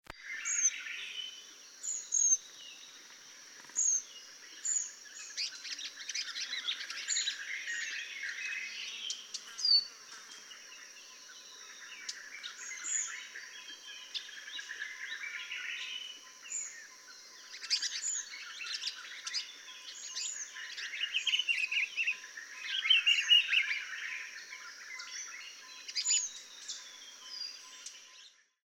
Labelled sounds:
Bates's Sunbird (Cinnyris batesi)